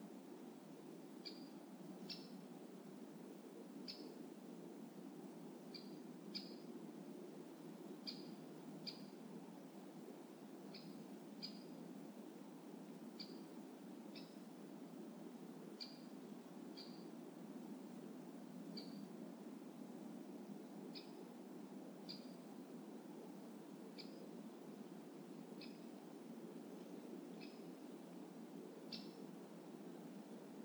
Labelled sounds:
Great Spotted Woodpecker (Dendrocopos major)
- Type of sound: alarm call